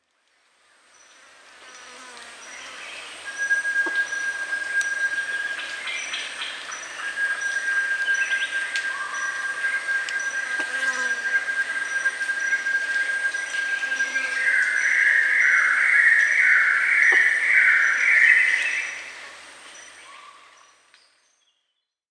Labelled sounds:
Green-legged Partridge (Tropicoperdix chloropus)
- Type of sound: song
- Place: Huai Kha Khaeng Wildlife Sanctuary, Amphoe Mae Poen, Chang Wat Nakhon Sawan, Thailand
- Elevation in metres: 220
- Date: 2014-12-07 09:00